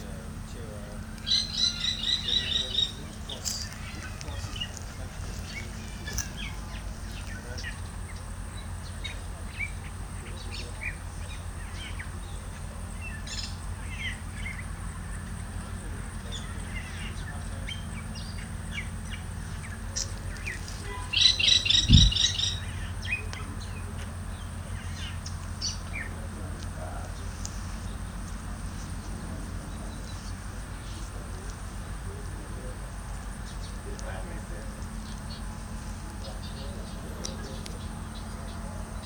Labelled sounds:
African Grey Woodpecker (Dendropicos goertae)
- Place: University Campus, Maiduguri, Borno, Nigeria
- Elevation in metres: 340
- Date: 2020-10-27 16:30